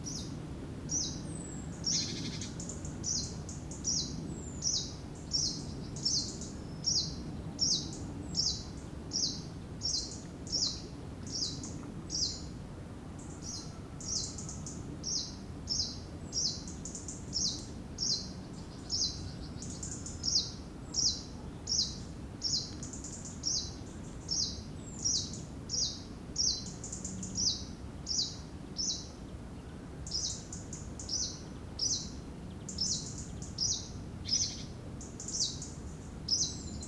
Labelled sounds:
Greenish Warbler (Phylloscopus trochiloides)
- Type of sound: call